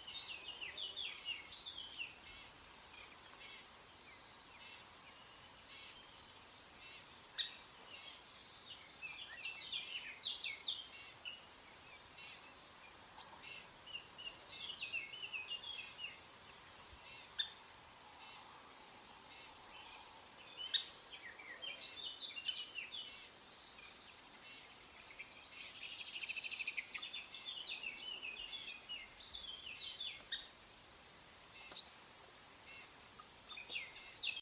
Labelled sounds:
Water Rail (Rallus aquaticus)
- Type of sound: alarm call